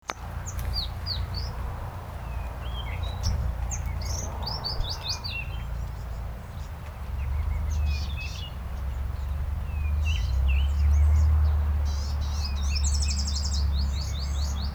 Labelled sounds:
White-bellied Sunbird (Cinnyris talatala)
- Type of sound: call
- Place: Parking area, FS Botanical Gardens, Free State, South Africa
- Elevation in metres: 1400
- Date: 2018-09-06 11:00